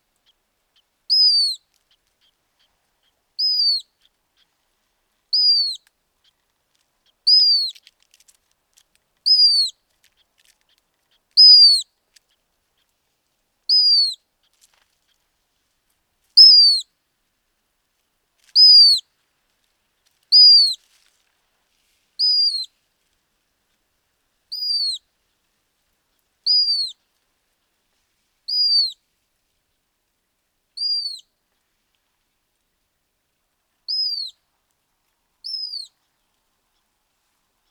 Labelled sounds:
Mouse-colored Thistletail (Asthenes griseomurina)
- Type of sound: call